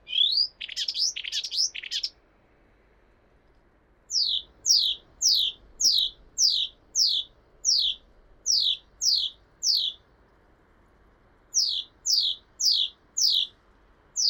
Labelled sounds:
Blyth's Reed Warbler (Acrocephalus dumetorum)
- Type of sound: song